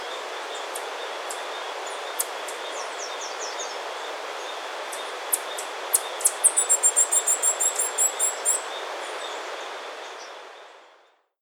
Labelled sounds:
Multicolored Tanager (Chlorochrysa nitidissima)
- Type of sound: call, song
- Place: Santuario de Flora y Fauna Otún-Quimbaya, Pereira, Risaralda, Colombia
- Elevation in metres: 1700
- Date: 2018-11-11 09:30